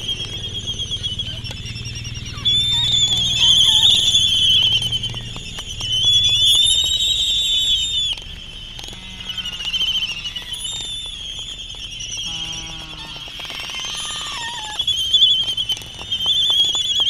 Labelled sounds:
Laysan Albatross (Phoebastria immutabilis)